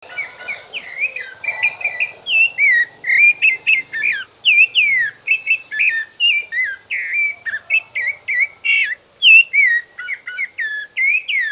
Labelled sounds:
Rufous-bellied Thrush (Turdus rufiventris)
- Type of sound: song
- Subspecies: rufiventris
- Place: Pelotas, Pelotas, Rio Grande do Sul, Brazil
- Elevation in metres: 10
- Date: 2015-11-06 05:45